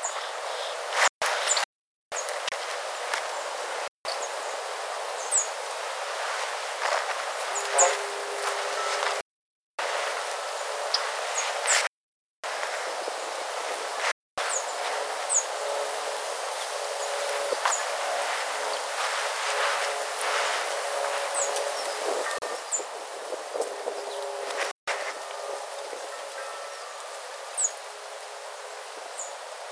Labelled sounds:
Field Sparrow (Spizella pusilla)
- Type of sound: call